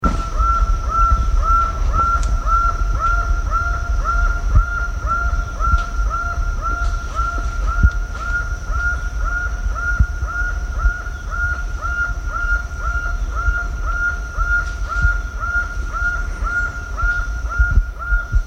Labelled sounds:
Laughing Falcon (Herpetotheres cachinnans)
- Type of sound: call, song
- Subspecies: cachinnans
- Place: Tiputini Biodiversity Station, Napo, Ecuador
- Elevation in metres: 240
- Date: 1999-08-11 09:30